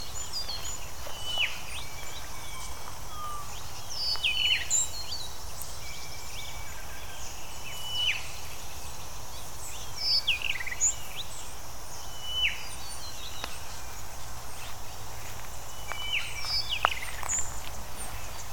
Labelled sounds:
Rufous Whistler (Pachycephala rufiventris)
- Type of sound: call
- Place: Port Macquarie, Port Macquarie-Hastings Council, New South Wales, Australia
- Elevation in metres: 10
- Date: 2016-11-18 08:30
- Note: 2 Bronze Cuckoos have been seen at this site, Horsfield's and Shining. Is this recording either of them?